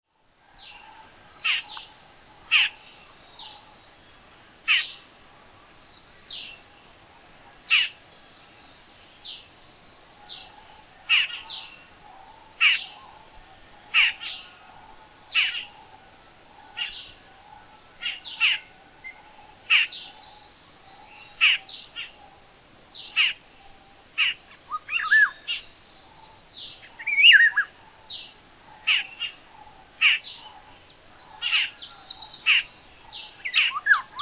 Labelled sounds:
Black-hooded Oriole (Oriolus xanthornus)
- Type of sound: call, song
- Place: Wildlife Institute of India Campus, Uttarakhand, India
- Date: 2019-04-11 5:36